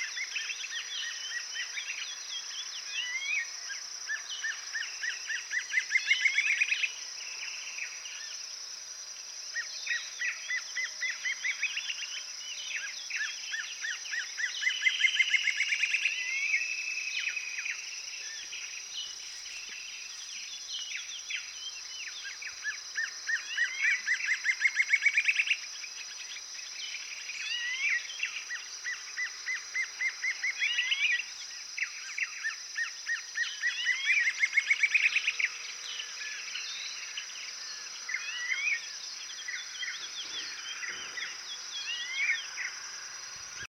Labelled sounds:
Spectacled Thrush (Turdus nudigenis)
- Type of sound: call